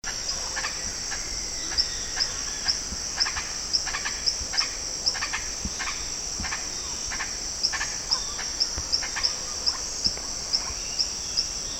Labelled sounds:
Lettered Aracari (Pteroglossus inscriptus)
- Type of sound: song
- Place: Pacajá, Pacajá, Pará, Brazil
- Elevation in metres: 110
- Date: 2015-01-28 08:00